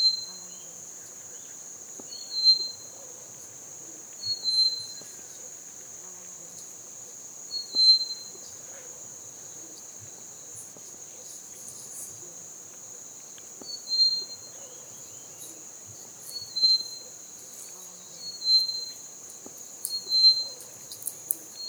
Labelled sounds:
Jameson's Wattle-eye (Platysteira jamesoni)